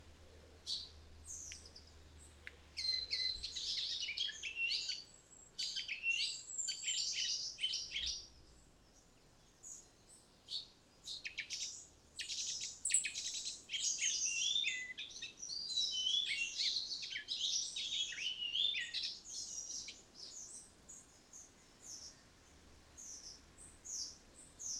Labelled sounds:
Icterine Warbler (Hippolais icterina)
- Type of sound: song
- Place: Steninge Kyrkby, Hallands län, Sweden
- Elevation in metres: 40
- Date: 2016-06-22 09:30
- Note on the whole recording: The recording is continuous (> 8 minutes) but was filtered because of wind noise. I have not identified all background species yet